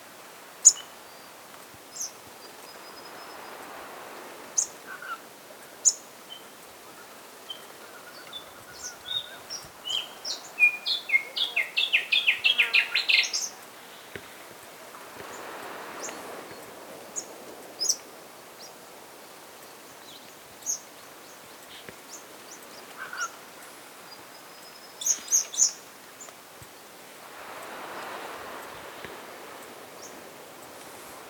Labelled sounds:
Noisy Scrubbird (Atrichornis clamosus)